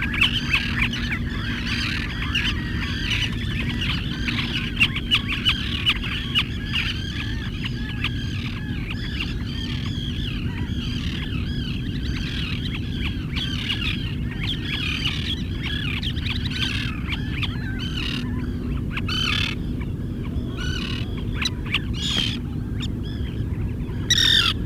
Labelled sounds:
Semipalmated Plover (Charadrius semipalmatus)
- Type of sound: call